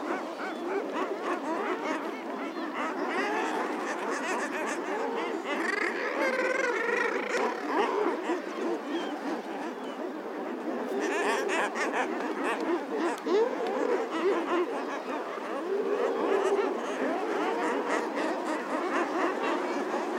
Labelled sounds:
Common Murre (Uria aalge)
- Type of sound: call